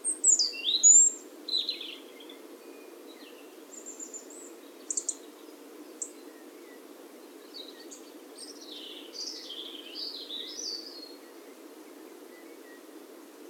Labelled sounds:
European Robin (Erithacus rubecula)
- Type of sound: song